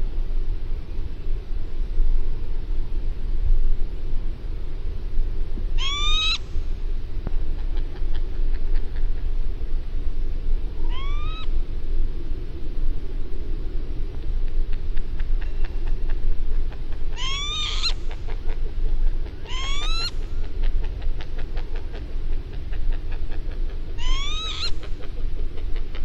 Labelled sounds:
Northern Lapwing (Vanellus vanellus)